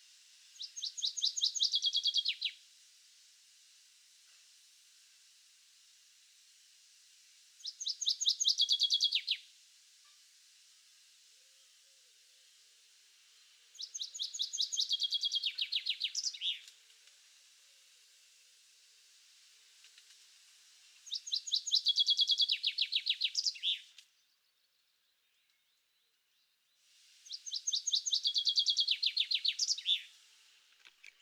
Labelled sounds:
Common Chaffinch (Fringilla coelebs)
- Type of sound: song